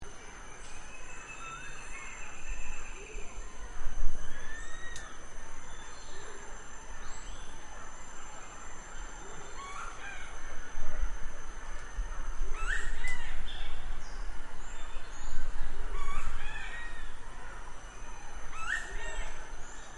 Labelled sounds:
Scaly-breasted Woodpecker (Celeus grammicus)
- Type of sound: call, song
- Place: Cristalino Jungle Lodge, MT, Brazil
- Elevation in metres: 260
- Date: 2011-09-24 07:26